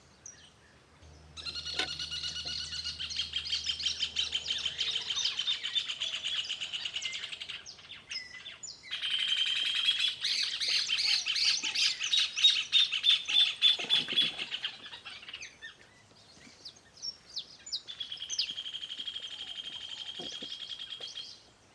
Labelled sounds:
Rufous Hornero (Furnarius rufus)
- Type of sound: duet, song
- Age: adult
- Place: Lixão de Firminópolis, State of Goiás, Brazil
- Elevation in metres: 700
- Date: 2024-02-12 7:04
- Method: in the hand